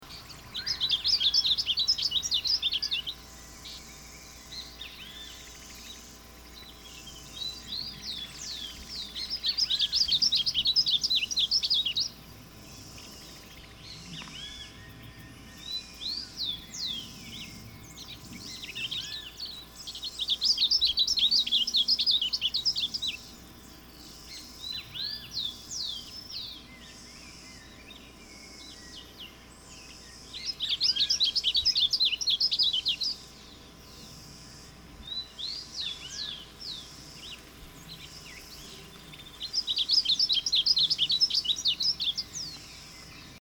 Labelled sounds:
Glaucous-blue Grosbeak (Cyanoloxia glaucocaerulea)
- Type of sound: song
- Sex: male
- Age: adult
- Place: São José dos Pinhais, São José dos Pinhais, Paraná, Brazil
- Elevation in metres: 900
- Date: 2021-01-09 07:30